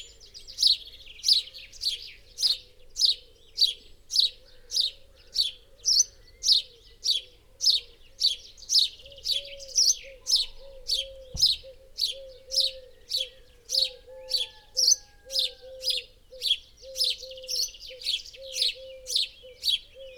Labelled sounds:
House Sparrow (Passer domesticus)
- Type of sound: call